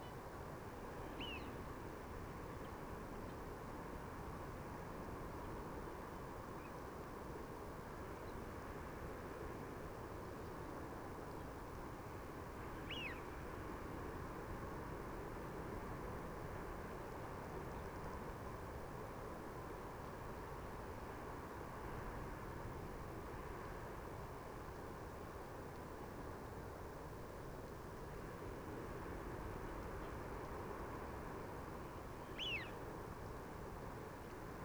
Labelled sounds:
Eurasian Wigeon (Mareca penelope)
- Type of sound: call